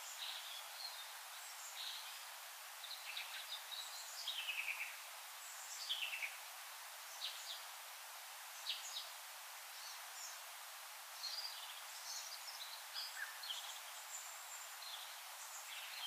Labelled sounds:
Song Thrush (Turdus philomelos)